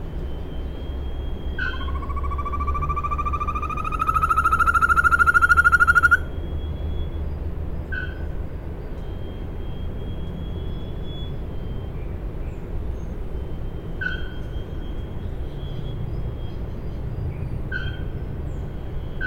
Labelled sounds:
Rufous-tailed Antthrush (Chamaeza ruficauda)